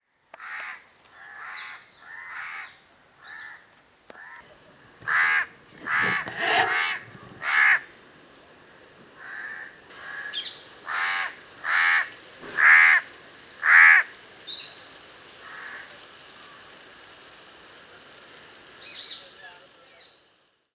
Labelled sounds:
House Crow (Corvus splendens)
- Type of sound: call
- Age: adult
- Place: Kozhikode, Kozhikode, Kerala, India
- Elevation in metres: 0
- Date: 2021-10-26 09:30